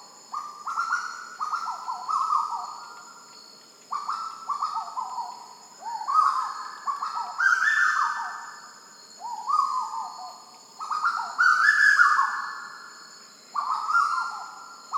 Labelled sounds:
Black-billed Koel (Eudynamys melanorhynchus)
- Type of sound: call